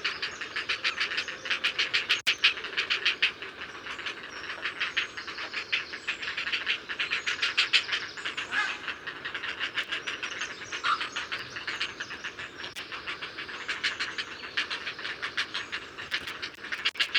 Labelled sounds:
Grey Heron (Ardea cinerea)
- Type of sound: call